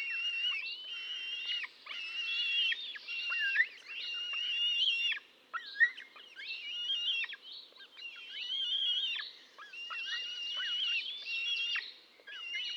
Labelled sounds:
White-tailed Eagle (Haliaeetus albicilla)
- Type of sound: begging call